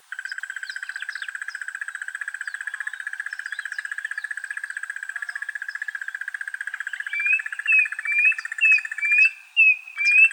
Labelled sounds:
Klaas's Cuckoo (Chrysococcyx klaas)
- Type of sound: song
- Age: adult
- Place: City of Matlosana (near Klerksdorp), Southern DC, North West, South Africa
- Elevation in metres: 1400
- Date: 2020-12-30 07:00
- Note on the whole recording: Calling from thick foliage